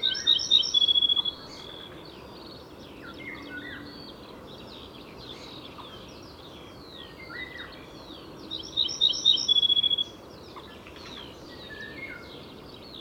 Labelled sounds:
Ortolan Bunting (Emberiza hortulana)
- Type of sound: song